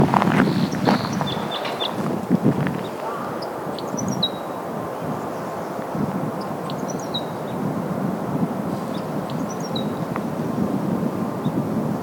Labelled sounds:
Red Crossbill (Loxia curvirostra)
- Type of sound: song
- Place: Jenks Lake Road, San Bernardino Mountains, San Bernardino County, California, United States
- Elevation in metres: 2100
- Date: 2019-08-03 12:34
- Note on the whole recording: Recorded in an area with Jeffrey pine, white fir, and black oak. Equipment: Sony PCM-M10 and a Sennheiser ME67. Edits: trimmed and normalized to -3 dB